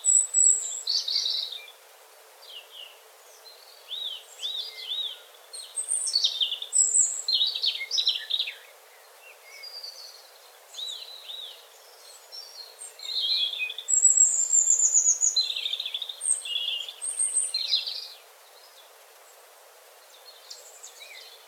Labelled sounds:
European Robin (Erithacus rubecula)